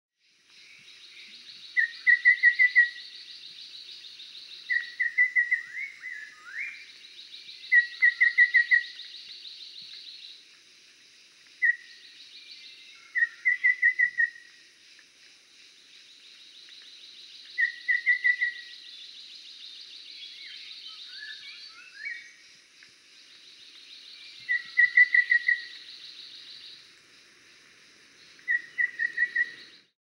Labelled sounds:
Golden Babbler (Cyanoderma chrysaeum)